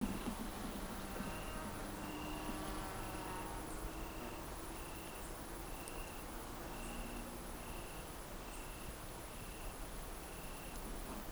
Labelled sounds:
Great Green Bush-cricket (Tettigonia viridissima)
- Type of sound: calling song
- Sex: male
- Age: adult
- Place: Sardinia, Nuoro, Lago Alto del Flumendosa, Italy
- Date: 1999-08-12
- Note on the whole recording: Individual: , social: m